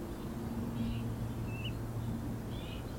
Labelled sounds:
Common Ringed Plover (Charadrius hiaticula)
- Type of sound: flight call
- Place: Tessenderlo, Limburg, Vlaanderen, Belgium
- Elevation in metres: 30
- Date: 2017-09-21 09:00